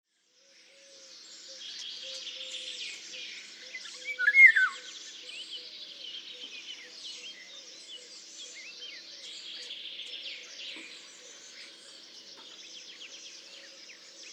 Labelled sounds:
Eurasian Golden Oriole (Oriolus oriolus)
- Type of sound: song
- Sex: male
- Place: Biebrza National Park, Poland
- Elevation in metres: 110
- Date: 2016-05-10 04:35